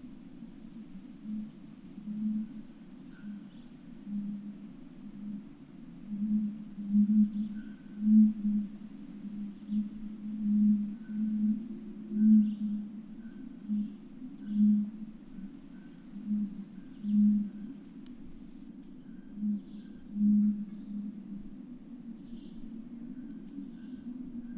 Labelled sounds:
Red-ruffed Fruitcrow (Pyroderus scutatus)
- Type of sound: song